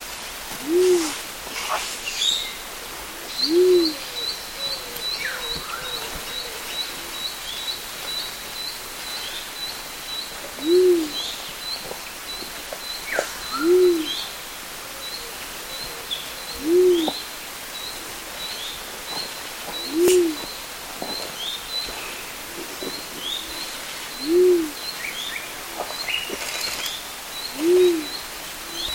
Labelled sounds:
Banded Fruit Dove (Ptilinopus cinctus)
- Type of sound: call
- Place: Wetar Island, Indonesia
- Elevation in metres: 190
- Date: 2014-10-12 10:30